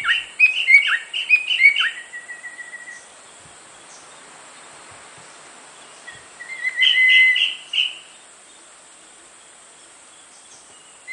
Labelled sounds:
Rusty-breasted Wren-Babbler (Gypsophila rufipectus)
- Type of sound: song